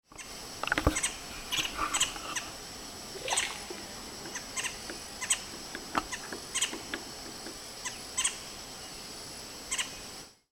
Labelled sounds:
Pale-billed Woodpecker (Campephilus guatemalensis)
- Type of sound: call
- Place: Reserva de Vida Silvestre El Armado, Olancho, Honduras
- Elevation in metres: 1900
- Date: 2013-05-08 12:30